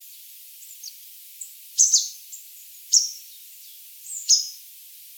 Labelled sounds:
Marsh Tit (Poecile palustris)
- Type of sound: call
- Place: Michelbouch, Luxembourg
- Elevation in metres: 360
- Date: 2013-09-04 07:30
- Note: bird perched in a mixed wood. Distinctive call type